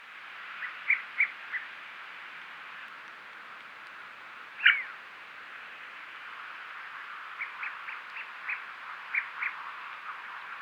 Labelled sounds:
Lesser Scaup (Aythya affinis)
- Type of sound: song
- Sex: male
- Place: Arrondissement de Quimper (near Pont-Croix), Finistère, Bretagne, France
- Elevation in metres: 0
- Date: 2024-01-25 00:30
- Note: Two males and one female Ring-necked Duck displaying with one male Lesser Scaup. All of these birds are vagrants here